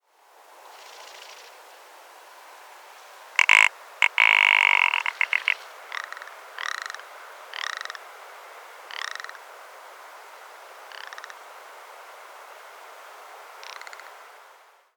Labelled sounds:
Rock Ptarmigan (Lagopus muta)
- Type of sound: flight call, song
- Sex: male
- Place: Stekenjokk, Lappland, Sweden
- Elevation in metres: 800
- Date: 2016-06-13 03:30